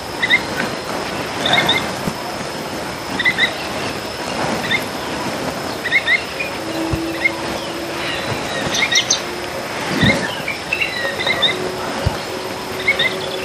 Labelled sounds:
Yellow-fronted Woodpecker (Melanerpes flavifrons)
- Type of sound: song
- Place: Reserva do Setor Sítio de Recreio Caraíbas-Goiânia, Goiás, Brazil
- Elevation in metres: 750
- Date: 2020-03-15 7:27